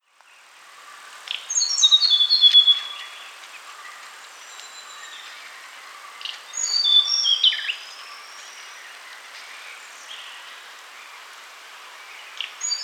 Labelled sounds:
Blue-throated Blue Flycatcher (Cyornis rubeculoides)
- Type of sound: song
- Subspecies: dialilaemus
- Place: Huay Laeng Royal Project, Wiang Kaen District, Chiang Rai, Thailand
- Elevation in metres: 1100
- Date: 2023-05-21 14:23